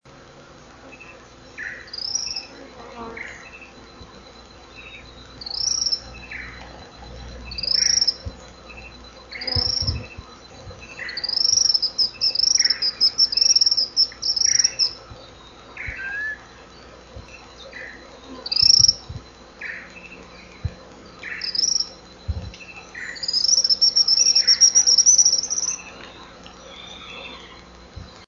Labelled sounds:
Tropical Kingbird (Tyrannus melancholicus)
- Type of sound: song
- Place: Barbalha, Chapado do Araripe, south of Ceará State., Brazil
- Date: 2004-11-03